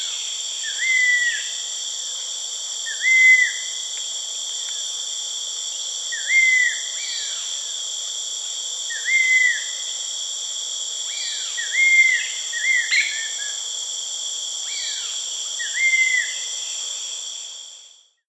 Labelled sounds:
Cinnamon Attila (Attila cinnamomeus)
- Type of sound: call
- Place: Reserva Natural Palmarí, Rio Javarí, AM, Brazil
- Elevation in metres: 80
- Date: 2018-10-22 08:30